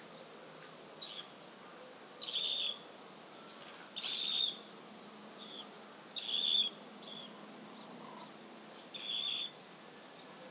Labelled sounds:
Dunlin (Calidris alpina)
- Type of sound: call, flight call
- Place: Knott End-on-Sea, Fylde, Lancashire, England, United Kingdom
- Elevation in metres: 0
- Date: 2019-07-15 05:40